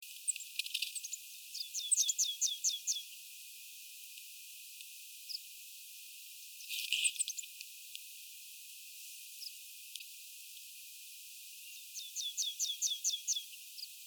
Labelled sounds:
White-capped Bunting (Emberiza stewarti)
- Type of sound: song
- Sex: male
- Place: Zhabagly, Tulkibas, South Kazakhstan, Kazakhstan
- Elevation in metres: 1900
- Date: 2014-05-14 06:00